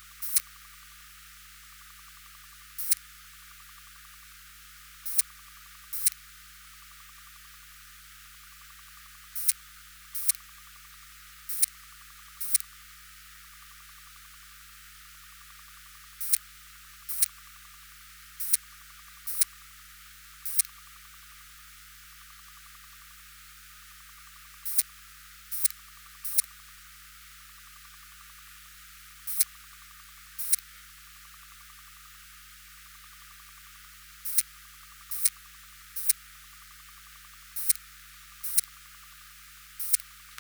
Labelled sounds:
Elegant Bright Bush-cricket (Poecilimon elegans)
- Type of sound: calling song